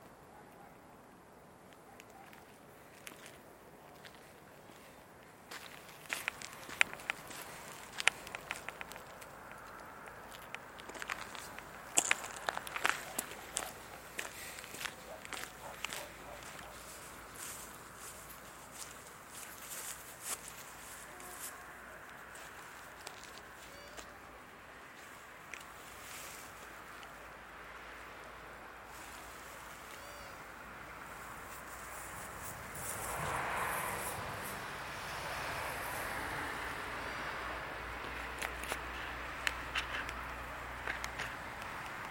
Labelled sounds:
Long-eared Owl (Asio otus)
- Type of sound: call